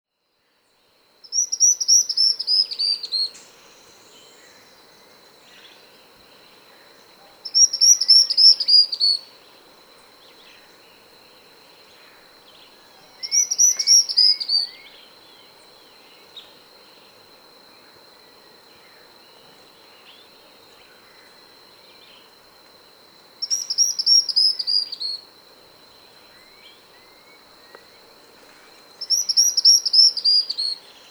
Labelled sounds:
Squamate Antbird (Myrmoderus squamosus)
- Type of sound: canto
- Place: Parque Estadual de Intervales, Brazil
- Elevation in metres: 950
- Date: 2018-01-28 07:20